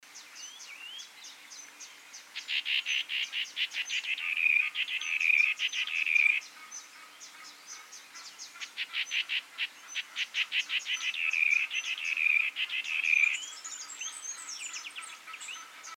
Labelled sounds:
Cape Batis (Batis capensis)
- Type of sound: song
- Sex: male
- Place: Kirstenbosch Botanical Garden, Cape Town, Western Cape, South Africa
- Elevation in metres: 130
- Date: 2019-10-17 07:15
- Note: Same individual as XC509653